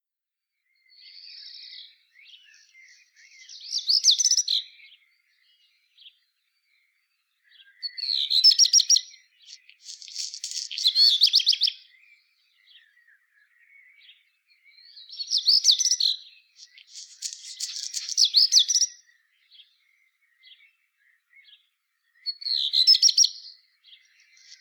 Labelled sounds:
Black Redstart (Phoenicurus ochruros)
- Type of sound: song
- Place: Neuve-Église, Bas-Rhin, Alsace, France
- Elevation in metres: 300
- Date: 2016-05-05 05:25